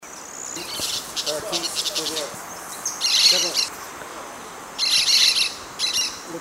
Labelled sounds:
Orange-chinned Parakeet (Brotogeris jugularis)
- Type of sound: call
- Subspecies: jugularis
- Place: Parque Metropolitano, Panama City, Panama
- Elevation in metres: 50
- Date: 2009-01-16
- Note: Three birds flying over